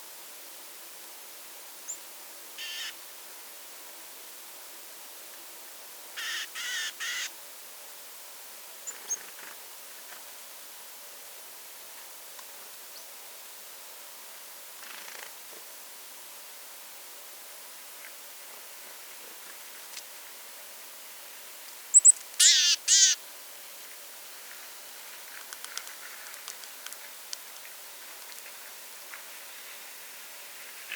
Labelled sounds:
Willow Tit (Poecile montanus)
- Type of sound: call, subsong
- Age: adult
- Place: Straumsbukta SNI, Norway
- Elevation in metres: 10
- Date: 2021-01-27 16:00
- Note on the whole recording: MixPre3 II, Telinga on feeder. -8C and no wind